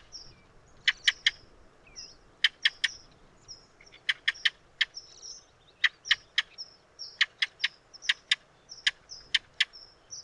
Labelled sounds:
Ring Ouzel (Turdus torquatus)